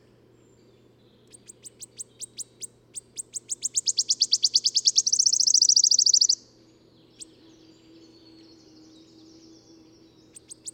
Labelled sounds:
Wood Warbler (Phylloscopus sibilatrix)
- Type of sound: song